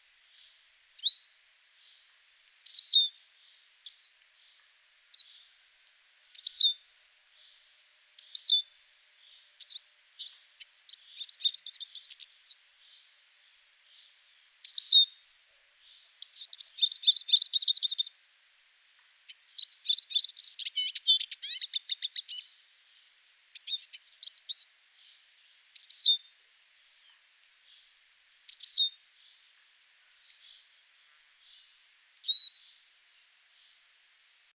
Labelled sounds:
Eurasian Siskin (Spinus spinus)